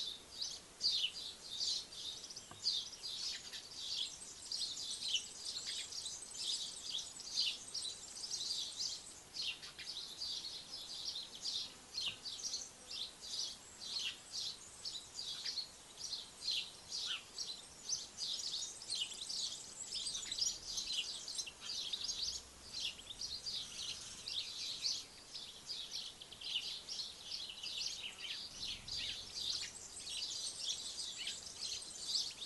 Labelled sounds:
House Sparrow (Passer domesticus)